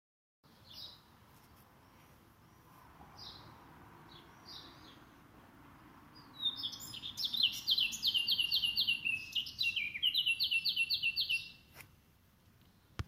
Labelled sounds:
Eurasian Blackcap (Sylvia atricapilla)
- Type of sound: song
- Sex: male
- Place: Via Masaccio 8 (Arezzo), Provincia di Arezzo, Toscana, Italy
- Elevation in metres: 260
- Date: 2021-07-02 07:00